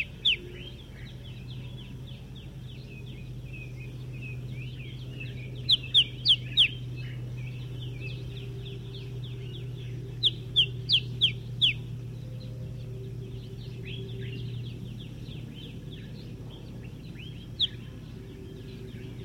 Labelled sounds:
Splendid Sunbird (Cinnyris coccinigastrus)
- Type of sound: song